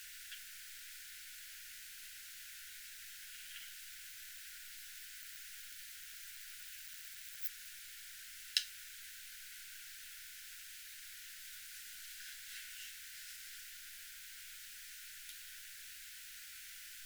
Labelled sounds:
Odontura glabricauda
- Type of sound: calling song
- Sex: male
- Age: adult
- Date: 2007-05-20 23:00
- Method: studio recording
- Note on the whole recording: original filename: ODSP0713.wav, in Gaze-Käseglocke; Mikro-Entfernung 15-20cm; Tier läuft während Aufnahme umher, unterschiedliche Orientierung zu Mikro